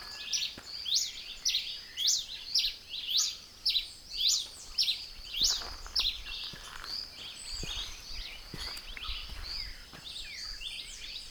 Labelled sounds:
Grey Pileated Finch (Coryphospingus pileatus)
- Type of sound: song
- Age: adult
- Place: Porto Franco, Maranhão Ecopousada Brasil, Brazil
- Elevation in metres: 280
- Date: 2022-12-01 5:36
- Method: in the hand